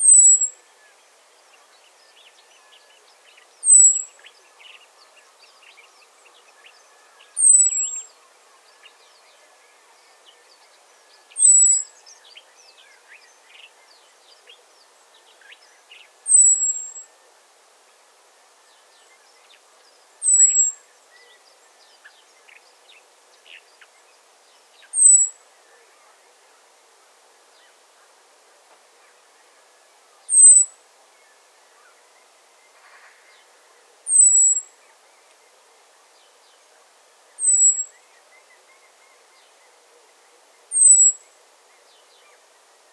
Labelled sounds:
Common Blackbird (Turdus merula)